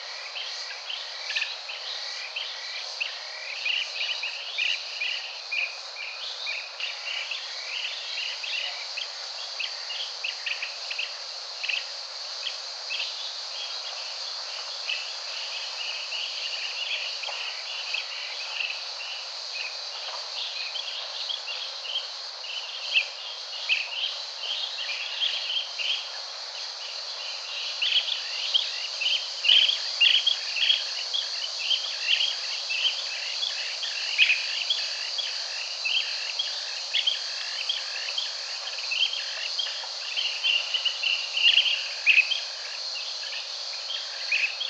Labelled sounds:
Rainbow Bee-eater (Merops ornatus)